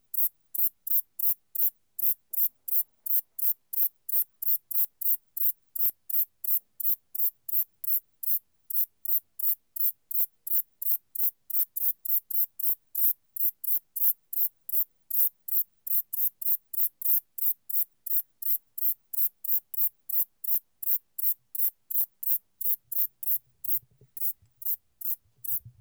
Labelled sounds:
Ephippiger diurnus
- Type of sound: calling song